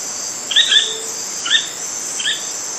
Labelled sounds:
Yellow-fronted Woodpecker (Melanerpes flavifrons)
- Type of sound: song
- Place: Parque Estadual Altamiro de Moura Pacheco, Goianápolis, Goiás, Brazil
- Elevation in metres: 800
- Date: 2021-05-27 11:54